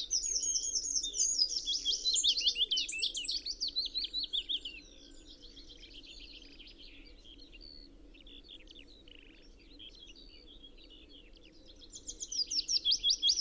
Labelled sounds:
Willow Warbler (Phylloscopus trochilus)
- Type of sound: song